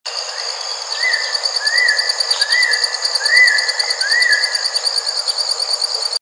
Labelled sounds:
Chestnut-hooded Laughingthrush (Pterorhinus treacheri)
- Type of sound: call
- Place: Tambunan, Bahagian Pedalaman, Sabah, Malaysia
- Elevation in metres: 1700
- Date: 2015-07-02 07:30